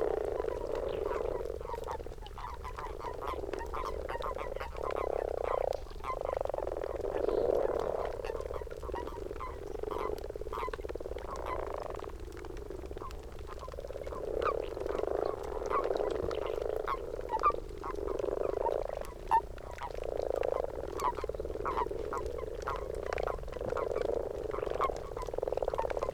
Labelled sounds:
Common Frog (Rana temporaria)
- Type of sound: advertisement call